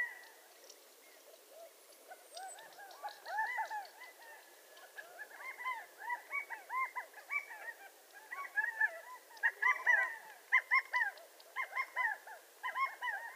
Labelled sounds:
California Quail (Callipepla californica)